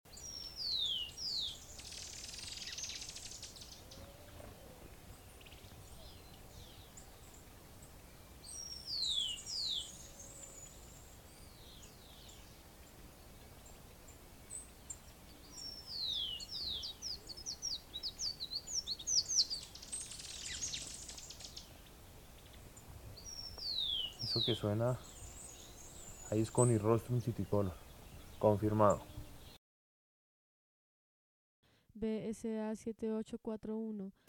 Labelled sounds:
Blue-backed Conebill (Conirostrum sitticolor)